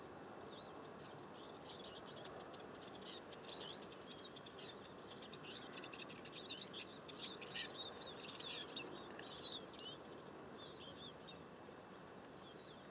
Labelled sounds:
Eurasian Siskin (Spinus spinus)
- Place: Avrillé, Maine-et-Loire, Pays de la Loire, France
- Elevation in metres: 30
- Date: 2020-11-11 09:30